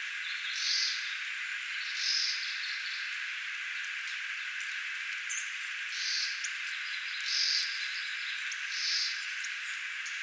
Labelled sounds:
Taiga Flycatcher (Ficedula albicilla)
- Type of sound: call